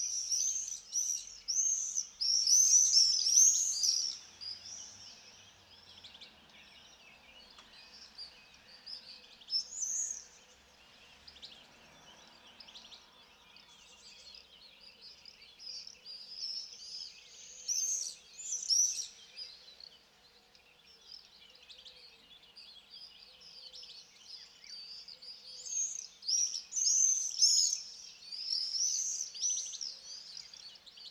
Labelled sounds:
Common Swift (Apus apus)
- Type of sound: flight call